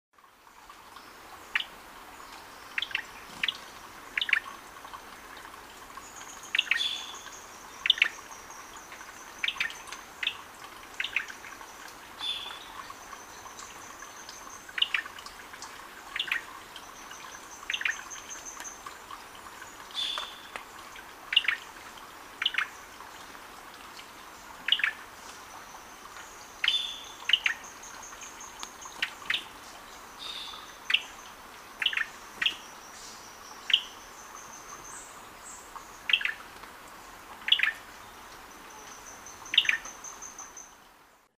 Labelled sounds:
Grey-breasted Wood Wren (Henicorhina leucophrys)
- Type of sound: alarm call
- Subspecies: hilaris
- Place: Esmeraldas: El Cristal Alto, Río Pachamama valley, Ecuador
- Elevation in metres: 1250